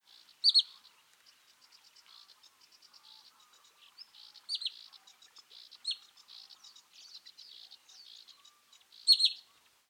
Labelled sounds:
Wood Sandpiper (Tringa glareola)
- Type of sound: call
- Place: Landkreis Vorpommern-Greifswald (near Bugewitz), Mecklenburg-Vorpommern, Germany
- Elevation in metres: 0
- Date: 2020-07-12 06:00